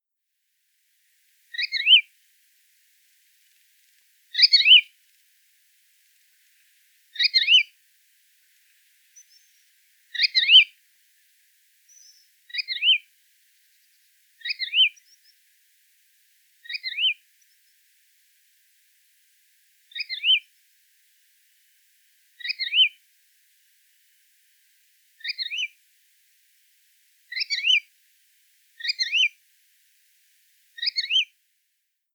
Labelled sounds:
Woodlark (Lullula arborea)
- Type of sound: flight call
- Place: Bressolles, Allier, Auvergne, France
- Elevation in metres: 220
- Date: 2017-07-31 20:53